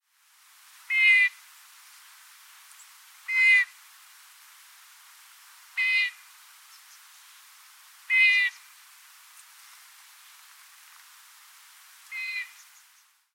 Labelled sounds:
Little Rush Warbler (Bradypterus baboecala)
- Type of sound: alarm call
- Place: Waters Meeting Nature Reserve, Bathurst, Eastern Cape, South Africa
- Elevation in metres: 10
- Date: 2017-06-24 10:57
- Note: Calling from riverside reeds